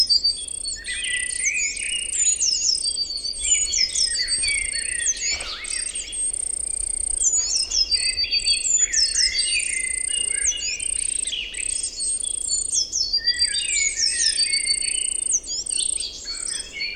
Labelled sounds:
Coal Tit (Periparus ater)
- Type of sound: song
- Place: Tärnan, Uppland, Sweden
- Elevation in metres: 70
- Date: 2018-04-23 05:00